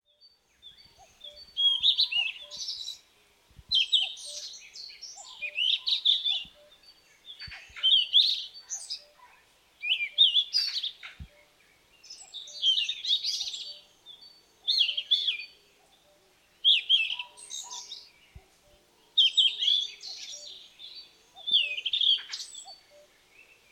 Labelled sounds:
Yellow-rumped Flycatcher (Ficedula zanthopygia)
- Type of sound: song
- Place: Muraviovka Park, Russian Federation
- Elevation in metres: 120
- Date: 2016-06-02 04:00